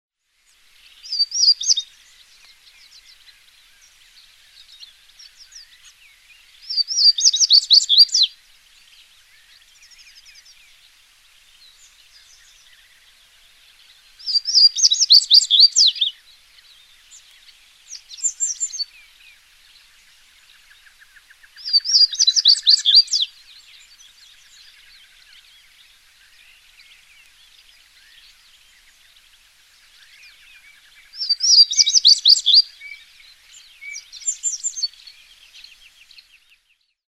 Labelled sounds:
Yellow-bellied Seedeater (Sporophila nigricollis)
- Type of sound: song
- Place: Quibor - Sanare road, Lara, Venezuela
- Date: 2000-07-22 07:00
- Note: ID certainty 100%. (Archiv. tape 111 side A track 12 seq. A)